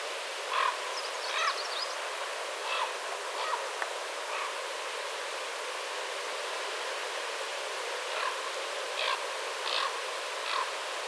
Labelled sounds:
Northern Raven (Corvus corax)
- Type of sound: call
- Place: Baikal Ringing Station, Tankhoy, Irkutsk, Russian Federation
- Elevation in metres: 440
- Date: 2018-06-08 07:51
- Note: Have cut away other species. Volume increase and high pass filter used